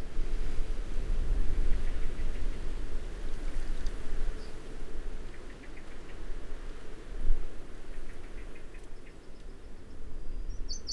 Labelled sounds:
Willow Warbler (Phylloscopus trochilus)
- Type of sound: song